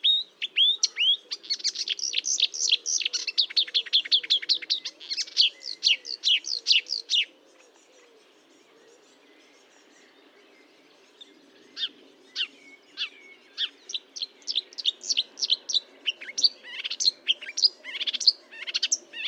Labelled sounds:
Marsh Warbler (Acrocephalus palustris)
- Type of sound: song